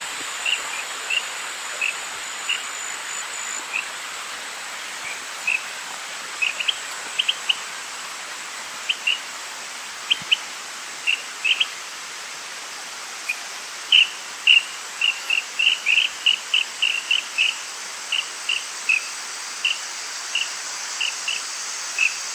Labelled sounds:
Rainbow Bee-eater (Merops ornatus)
- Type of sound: call
- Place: Weda, Central Halmahera, North Maluku, Indonesia
- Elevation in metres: 200
- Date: 2013-09-16 10:30
- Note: Filtered for water noise